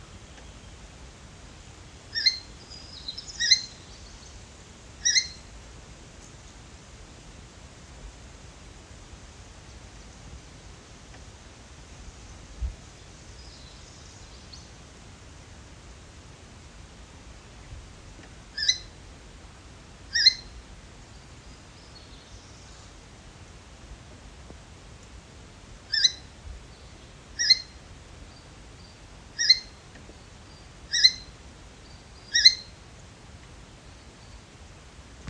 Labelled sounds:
Shikra (Accipiter badius)
- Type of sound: call